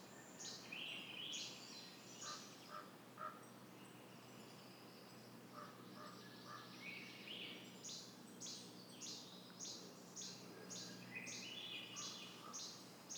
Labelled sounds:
Least Flycatcher (Empidonax minimus)
- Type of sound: song